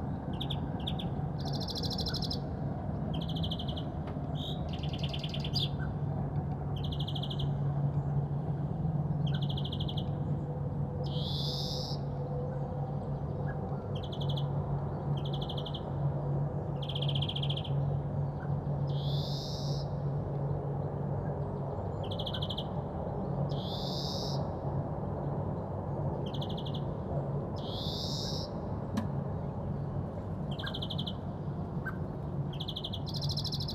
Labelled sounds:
European Greenfinch (Chloris chloris)
- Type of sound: song